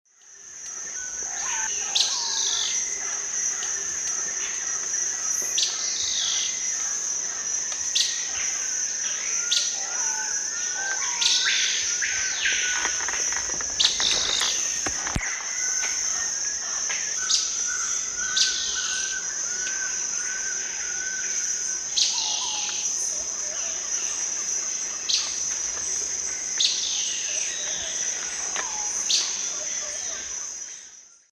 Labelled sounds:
Common Scale-backed Antbird (Willisornis poecilinotus)
- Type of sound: call
- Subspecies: lepidonota
- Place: Napo: 'Gareno (Guaponi) Lodge', Ecuador
- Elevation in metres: 480